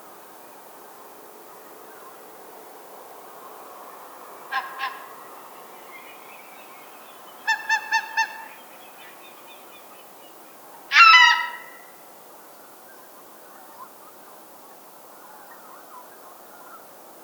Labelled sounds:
Greater White-fronted Goose (Anser albifrons)
- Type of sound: aberrant, call, nocturnal flight call
- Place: Ida Gerhard, Netherlands
- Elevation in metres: 10
- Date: 2019-11-29 23:37
- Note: Could be mistaken for Moorhen (Gallinula chloropus) or Coot (Fulica atra)